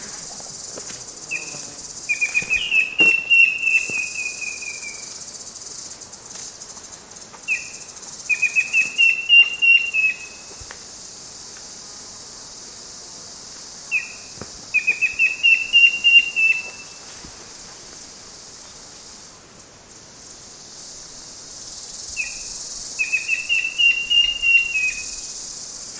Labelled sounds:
Blue-breasted Kingfisher (Halcyon malimbica)
- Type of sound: call
- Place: Maramagambo Forest, Uganda
- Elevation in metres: 1000
- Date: 2013-02-22 00:00